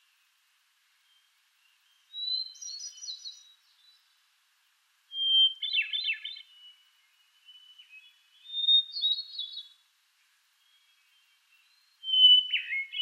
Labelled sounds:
Hermit Thrush (Catharus guttatus)